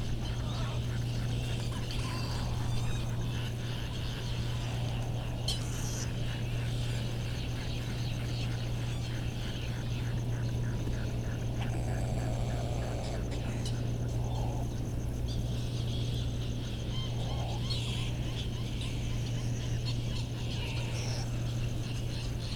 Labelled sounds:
Bonin Petrel (Pterodroma hypoleuca)